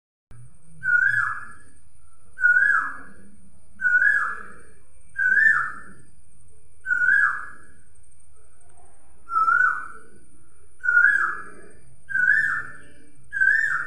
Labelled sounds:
Asian Koel (Eudynamys scolopaceus)
- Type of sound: song
- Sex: male
- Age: adult
- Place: Payyavoor, Kannur, Kerala, India
- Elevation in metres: 50
- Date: 2022-08-15 06:30